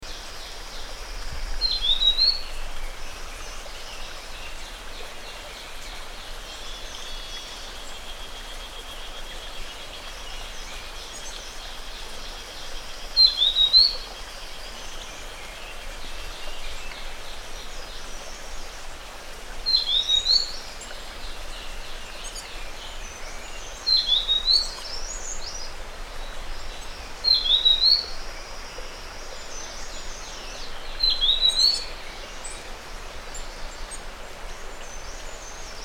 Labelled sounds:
Grey-headed Canary-flycatcher (Culicicapa ceylonensis)
- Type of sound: song
- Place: Foping Nature Reserve, Qinling Mountains, Shaanxi, China
- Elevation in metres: 1600
- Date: 2012-05-20 09:00